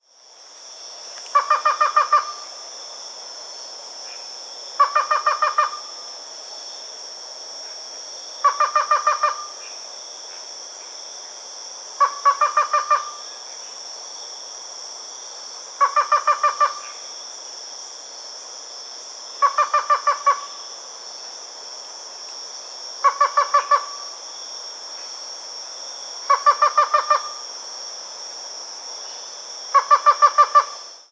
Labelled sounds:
Red-legged Crake (Rallina fasciata)
- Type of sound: song
- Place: BirdLife International (Asia) Office, Singapore
- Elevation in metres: 10
- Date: 2021-07-02 22:30